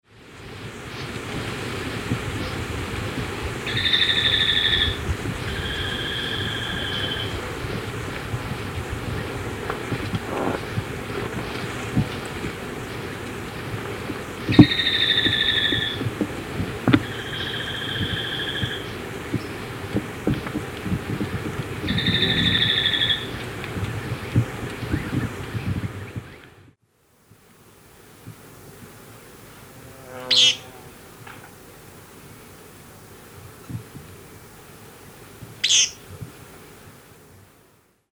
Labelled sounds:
Chusquea Tapaculo (Scytalopus parkeri)
- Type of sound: call
- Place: Loja: Cajanuma, Ecuador
- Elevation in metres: 2750
- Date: 1996-12-29 16:10